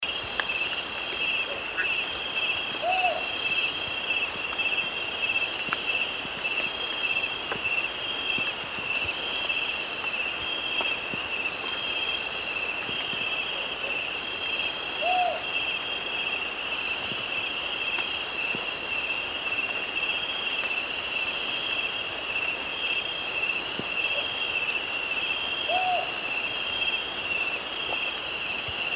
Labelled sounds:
Rufous-banded Owl (Strix albitarsis)
- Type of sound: call, song
- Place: Colombia Antioquia: Mesenia, Colombia
- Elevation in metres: 2200
- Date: 2004-08-21 21:20